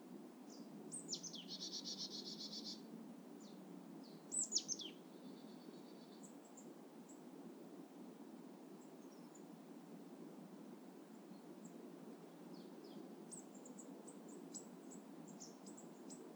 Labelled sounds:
Marsh Tit (Poecile palustris)
- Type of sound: call